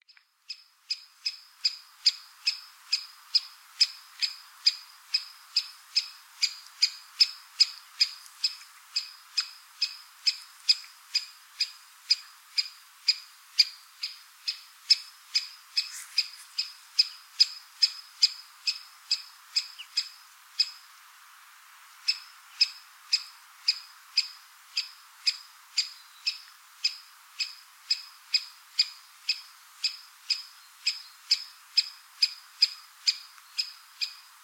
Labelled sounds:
Great Spotted Woodpecker (Dendrocopos major)
- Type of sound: call
- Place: Bloemendaal, Bloemendaal, North Holland, Netherlands
- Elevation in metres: 10
- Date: 2012-11-14 10:00